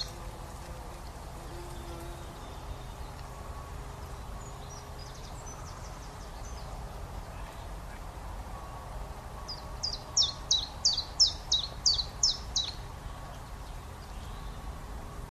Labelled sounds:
Common Chiffchaff (Phylloscopus collybita)
- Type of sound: song